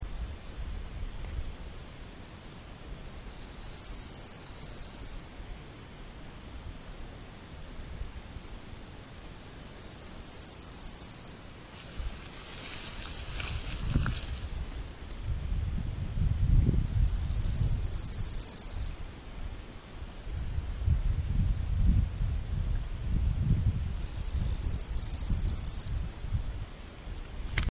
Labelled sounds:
Bay-capped Wren-Spinetail (Spartonoica maluroides)
- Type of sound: call, song
- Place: Trilha do Talha-Mar, PARNA Lagoa do Peixe, Tavares, Rio Grande do Sul, Brazil
- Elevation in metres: 0
- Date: 2011-09-21 15:00
- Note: In wet coastal grassland near dunes